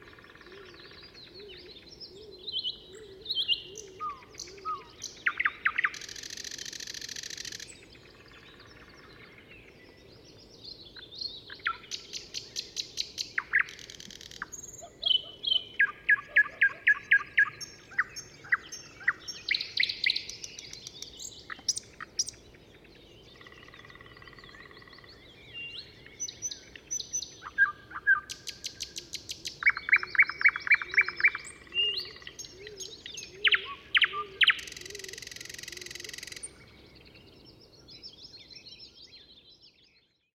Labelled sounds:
Thrush Nightingale (Luscinia luscinia)
- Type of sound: song